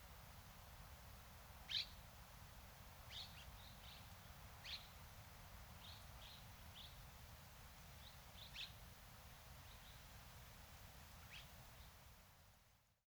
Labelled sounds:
Red-rumped Swallow (Cecropis daurica)
- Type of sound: flight call